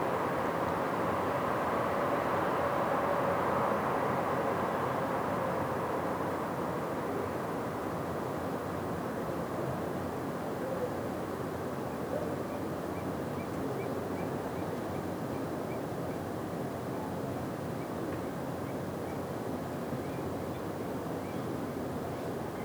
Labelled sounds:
Black-winged Stilt (Himantopus himantopus)
- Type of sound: nocturnal flight call